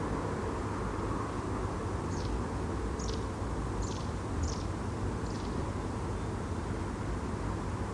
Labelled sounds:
Long-tailed Tit (Aegithalos caudatus)
- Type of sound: call
- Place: Chesterton, Cambridge, United Kingdom
- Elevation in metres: 10
- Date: 2019-02-28 23:59
- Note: Calls of a bird in middle of the night (recorded during "nocmig" session). Presumably a local roosting bird disturbed rather than a migrant and the bird may be in nearby trees rather than flying over